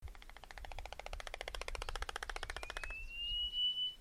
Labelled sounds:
Eastern Clapper Lark (Mirafra fasciolata)
- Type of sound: subsong
- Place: Camdeboo Local Municipality, Western District, Eastern Cape, South Africa
- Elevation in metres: 1300
- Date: 2020-01-12 06:30